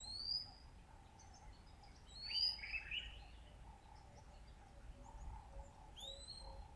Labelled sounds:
White-breasted Cuckooshrike (Ceblepyris pectoralis)
- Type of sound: call
- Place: Manyoni, Singida, Tanzania
- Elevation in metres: 1300
- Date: 2014-07-05 07:15